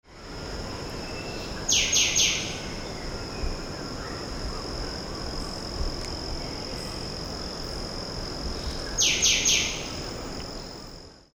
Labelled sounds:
Sooty Thicket Fantail (Rhipidura threnothorax)
- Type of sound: song
- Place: Baia River, Western Province, Papua New Guinea
- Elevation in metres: 350
- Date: 2008-02-12 8:15